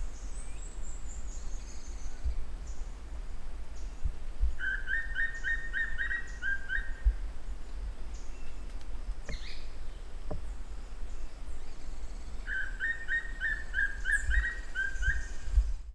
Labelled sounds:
Wing-barred Piprites (Piprites chloris)
- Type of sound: song